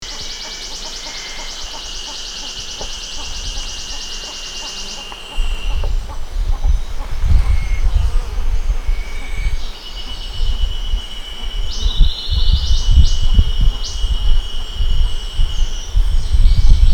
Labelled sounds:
Temminck's Tragopan (Tragopan temminckii)
- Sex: female
- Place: Parrotbill Hike Tang Jia He Reserve, Sichuan, China
- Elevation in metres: 2100
- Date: 2014-06-01 11:00
- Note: female calling to chicks